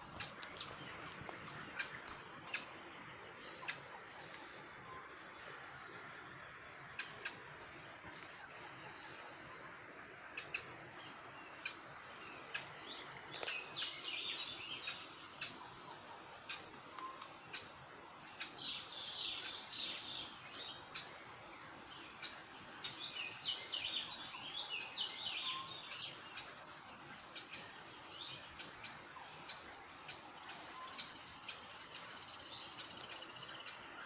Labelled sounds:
Rufous-and-white Wren (Thryophilus rufalbus)